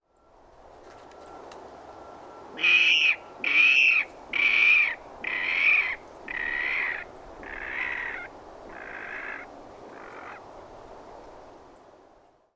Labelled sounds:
Water Rail (Rallus aquaticus)
- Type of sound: song
- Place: Marjal dels Moros (Sagunt), Valencia, Comunidad Valenciana, Spain
- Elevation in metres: 0
- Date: 2021-01-15 10:00
- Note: Zona de carrizal con claros, árboles de ribera y masas de agua cercanas